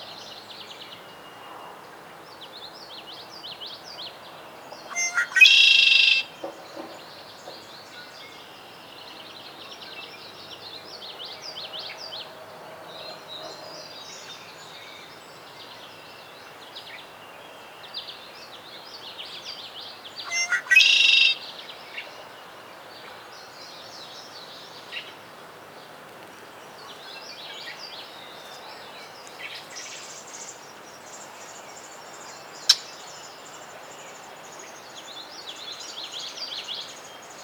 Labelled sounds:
Red-winged Blackbird (Agelaius phoeniceus)